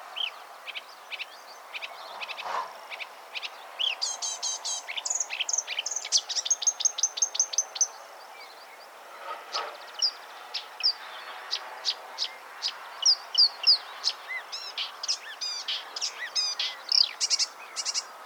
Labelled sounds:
Marsh Warbler (Acrocephalus palustris)
- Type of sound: song